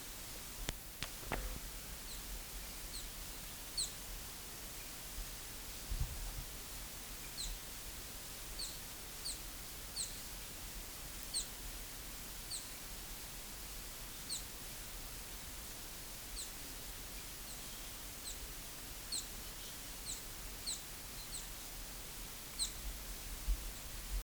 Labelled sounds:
Long-billed Starthroat (Heliomaster longirostris)
- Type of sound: call